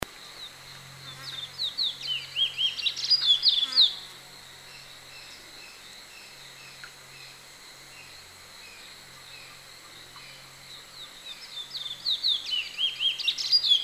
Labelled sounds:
Chestnut-bellied Seed Finch (Sporophila angolensis)
- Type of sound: song
- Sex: male
- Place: Caracaraí, Roraima, Brazil
- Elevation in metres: 50
- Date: 2001-07-16 14:02
- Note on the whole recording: just north of P. N. do Viruá - secondary forest - 10 mins after playback